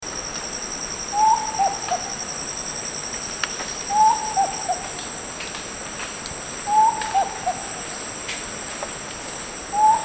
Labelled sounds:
Dusky Pigeon (Patagioenas goodsoni)
- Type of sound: call, song
- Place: Ecolodge El Almejal, Colombia
- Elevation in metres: 80
- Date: 2013-06-13 10:06
- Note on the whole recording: Song from one bird, some churr calls from a different bird in the background